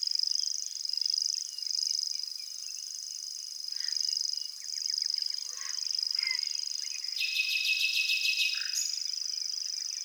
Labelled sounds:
Common Grasshopper Warbler (Locustella naevia)
- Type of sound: song